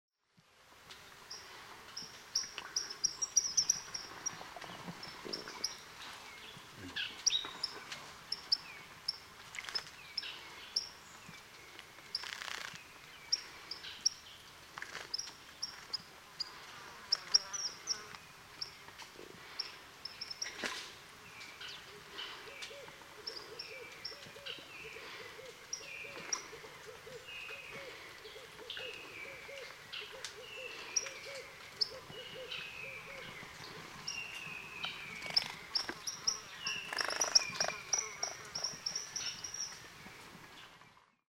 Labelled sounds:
Mangrove Sunbird (Anthreptes gabonicus)
- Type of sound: call
- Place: Tendaba, Kiang Central, North Bank Division, Gambia
- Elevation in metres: 10
- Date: 2018-06-21 08:00